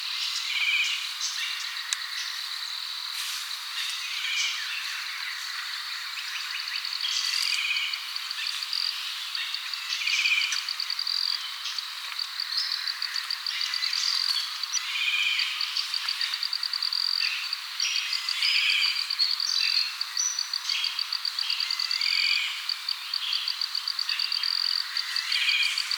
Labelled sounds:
Green-headed Oriole (Oriolus chlorocephalus)
- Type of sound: call
- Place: Vikongwa camp and general area, Ndundulu, Udzungwa Mts, Tanzania
- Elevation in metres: 1385
- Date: 2018-11-02 08:14
- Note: Volume increase and high pass filter applied using Audacity. Also, have cut away spp thereby shortening the intervals